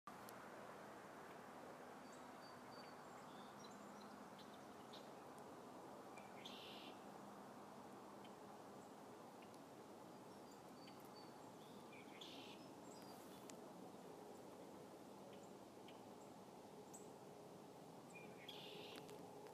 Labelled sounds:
Red-winged Blackbird (Agelaius phoeniceus)
- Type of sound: song
- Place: Barking Slopes, Allegheny County, Pennsylvania, United States
- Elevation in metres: 360
- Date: 2016-02-07 08:40